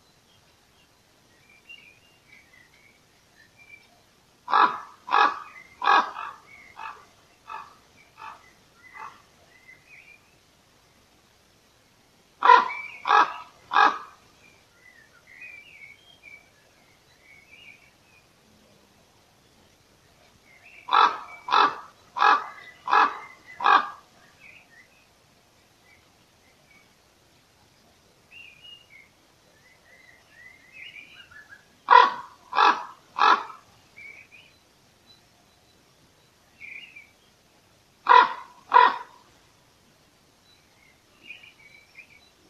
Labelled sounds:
Northern Raven (Corvus corax)
- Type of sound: call